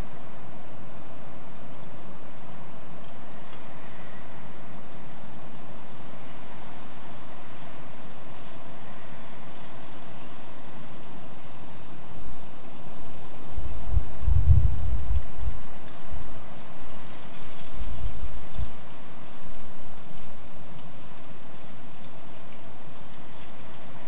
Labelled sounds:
Tawny Owl (Strix aluco)